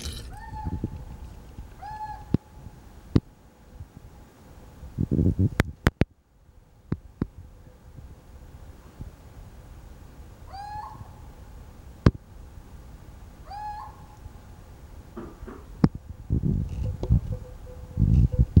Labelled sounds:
Little Owl (Athene noctua)